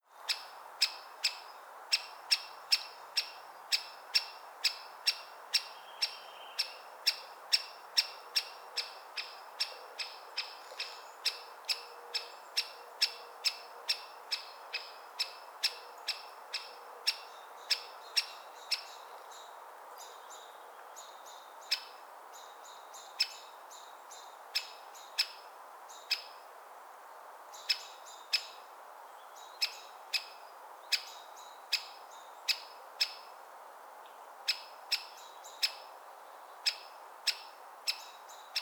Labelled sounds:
Great Spotted Woodpecker (Dendrocopos major)
- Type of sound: call
- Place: Kreisfreie Stadt Frankfurt am Main (near Frankfurt am Main), Darmstadt, Hessen, Germany
- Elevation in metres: 150
- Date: 2022-12-18 08:30